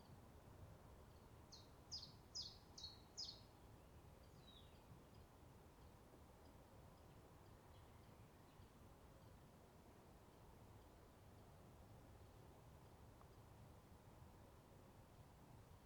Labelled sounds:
Common Chiffchaff (Phylloscopus collybita)